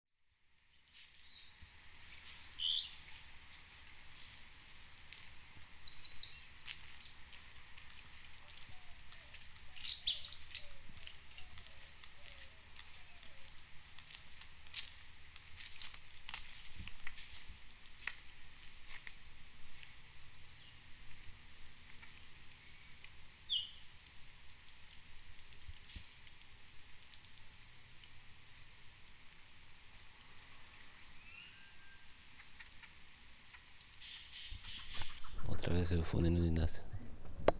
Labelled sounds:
Yellow-throated Euphonia (Euphonia hirundinacea)
- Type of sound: song
- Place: Ecoparque El Espino Santa Tecla, La Libertad, El Salvador
- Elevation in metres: 1100
- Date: 2017-02-11 14:30